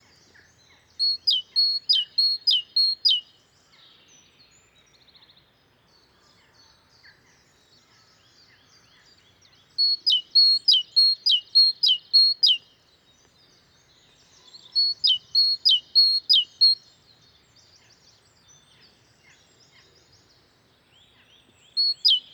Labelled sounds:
Great Tit (Parus major)
- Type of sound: song
- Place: near Capheaton, Northumberland, England, United Kingdom
- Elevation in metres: 190
- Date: 2017-04-02 06:50
- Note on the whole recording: same individual as XC598523